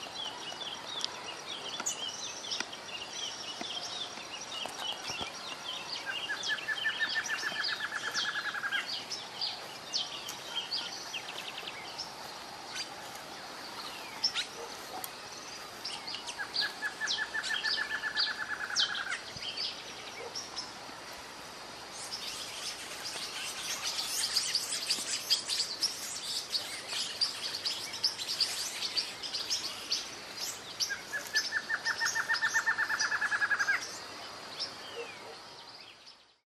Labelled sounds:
Lined Antshrike (Thamnophilus tenuepunctatus)
- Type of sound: song